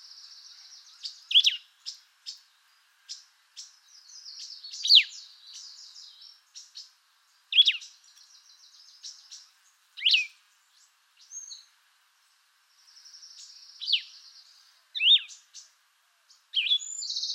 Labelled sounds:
Plumbeous Vireo (Vireo plumbeus)
- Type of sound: song